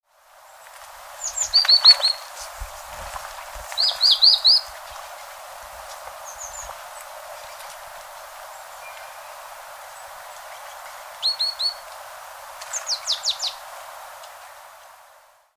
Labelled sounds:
Great Tit (Parus major)
- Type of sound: call, song
- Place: Suederstrasse, Oberland Ort, Heligoland, Schleswig-Holstein, Germany
- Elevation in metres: 50
- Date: 2012-10-18 11:30
- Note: Migrant. Bird calling out of bush. Whistling call notes. This call is unusual for central european Great Tits and can probably give clues to the origin of the birds. Central Europe experienced a huge influx of Great tits this Autumn (2012) Recording equipment: Sennheiser ME67, sounddevices702